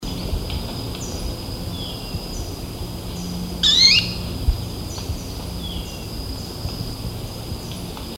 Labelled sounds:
Jet Manakin (Chloropipo unicolor)
- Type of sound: call
- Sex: male
- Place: Morona-Santiago: w-slope Cord. de Cutucú, Ecuador
- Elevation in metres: 1620
- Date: 2002-08-19 11:20